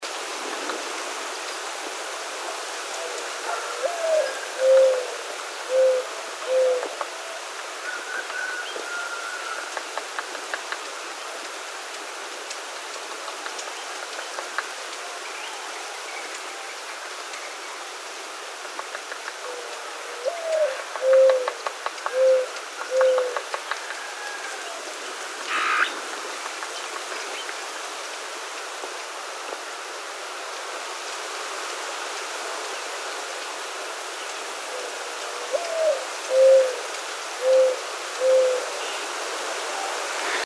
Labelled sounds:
Mourning Dove (Zenaida macroura)
- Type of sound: song
- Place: La Paz, Departamento de La Paz, Honduras
- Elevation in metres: 600
- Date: 2020-01-22 06:30
- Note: Grabado con Olympus LS P4, built in mic y windscreen